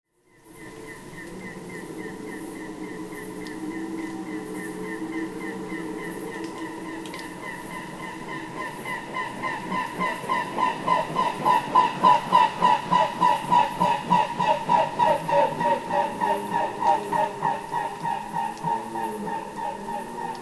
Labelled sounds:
Mute Swan (Cygnus olor)
- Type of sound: flight call
- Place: Poland
- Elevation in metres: 110
- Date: 2020-09-10 23:00